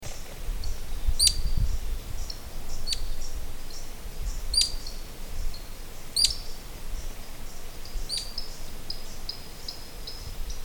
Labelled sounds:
Giant Hummingbird (Patagona gigas)
- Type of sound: call
- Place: Cerro Tunari area, Bolivia
- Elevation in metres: 2900
- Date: 2000-02-05 10:30